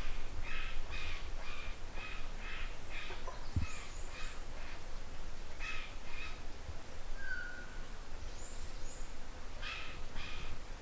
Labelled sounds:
MacGregor's Bowerbird (Amblyornis macgregoriae)
- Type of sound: song